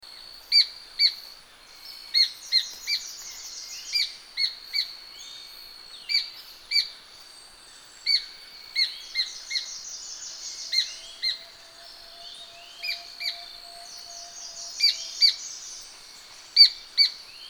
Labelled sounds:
Black-billed Treehunter (Thripadectes melanorhynchus)
- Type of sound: song
- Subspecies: melanorhynchus
- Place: Wildsumaco, 5km NW Guagua Sumaco, Napo, Ecuador
- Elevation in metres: 1300
- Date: 2011-01-25 06:00
- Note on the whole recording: song at dawn from an unseen bird